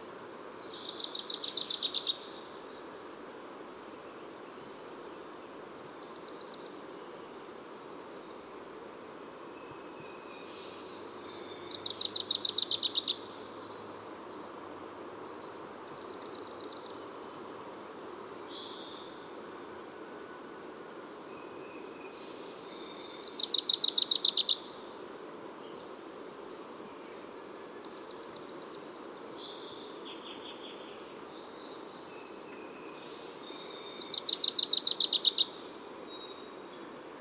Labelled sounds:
Wilson's Warbler (Cardellina pusilla)
- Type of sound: song